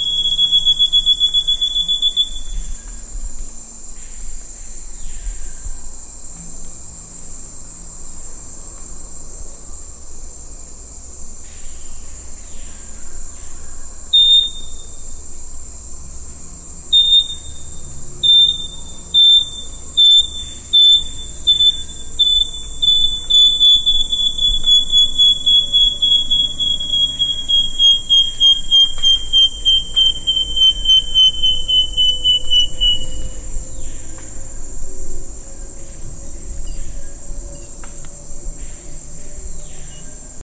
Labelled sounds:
Wing-banded Wren (Microcerculus bambla)